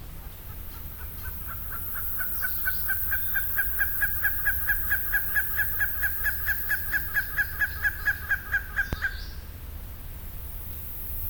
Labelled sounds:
Grey-headed Kite (Leptodon cayanensis)